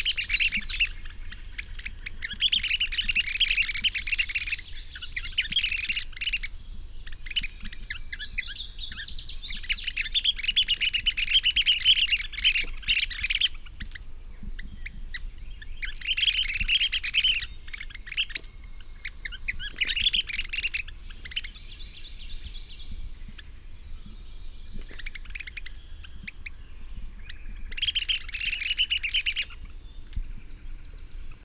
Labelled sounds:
Red-cockaded Woodpecker (Leuconotopicus borealis)
- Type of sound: call